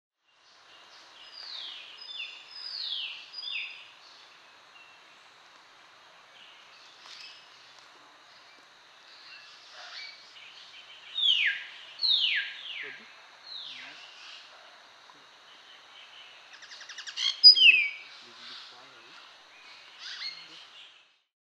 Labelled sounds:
Southern Hill Myna (Gracula indica)
- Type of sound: call
- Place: Kitulgala village area, Sri Lanka
- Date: 2016-03-20 8:30